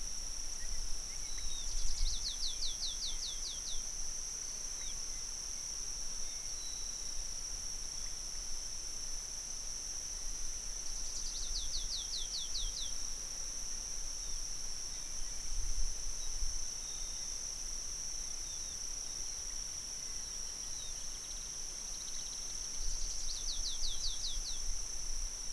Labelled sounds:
Stripe-tailed Yellow Finch (Sicalis citrina)
- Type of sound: song
- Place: Parque Nacional Serra da Canastra, São Roque de Minas, MG, Brazil
- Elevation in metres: 1100
- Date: 2016-11-23 05:00